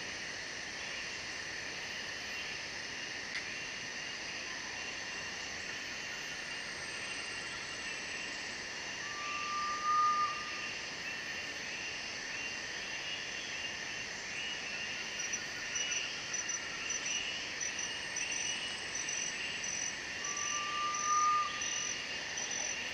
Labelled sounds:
Garnet Pitta (Erythropitta granatina)
- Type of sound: song